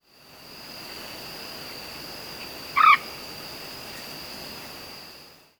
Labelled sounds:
Common Moorhen (Gallinula chloropus)
- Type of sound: call
- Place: Marjal dels Moros (Sagunt), Valencia, Comunidad Valenciana, Spain
- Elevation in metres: 0
- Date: 2020-06-18 03:03